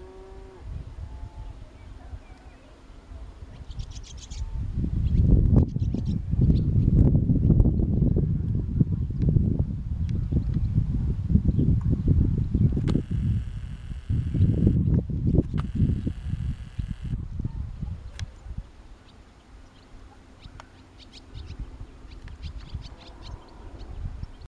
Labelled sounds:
Barn Swallow (Hirundo rustica)
- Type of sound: call